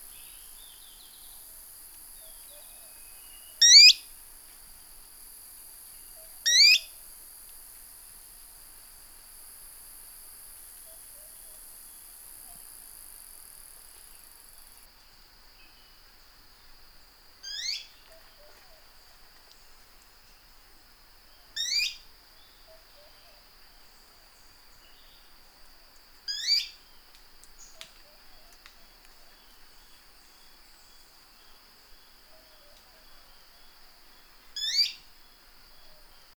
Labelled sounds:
Jet Manakin (Chloropipo unicolor)
- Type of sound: call